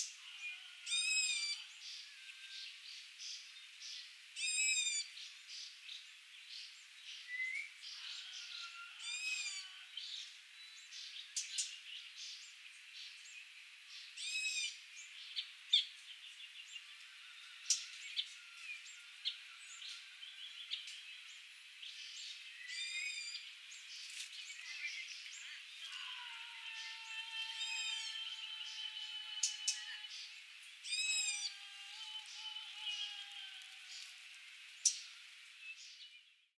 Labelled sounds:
Black Bulbul (Hypsipetes leucocephalus)
- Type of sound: call